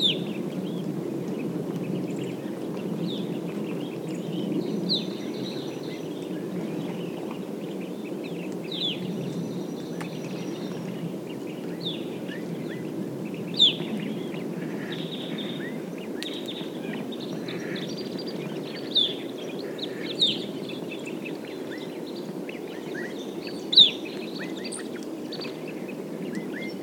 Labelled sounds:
Evening Grosbeak (Hesperiphona vespertina)